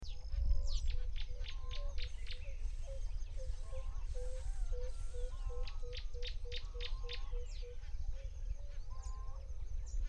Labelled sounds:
Fan-tailed Widowbird (Euplectes axillaris)
- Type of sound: call
- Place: Buruuli (near Masindi), Masindi, Western Region, Uganda
- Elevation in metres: 1100
- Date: 2000-10-15 08:00